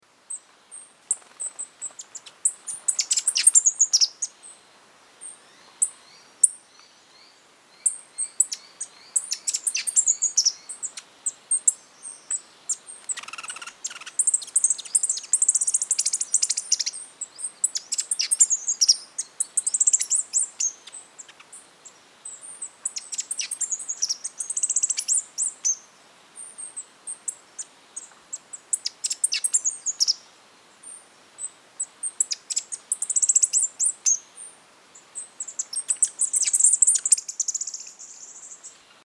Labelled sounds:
Black-capped Hemispingus (Kleinothraupis atropileus)
- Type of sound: song
- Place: Tapichalaca NR, Zamora Chinchipe, Ecuador
- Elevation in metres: 2600
- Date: 2018-03-30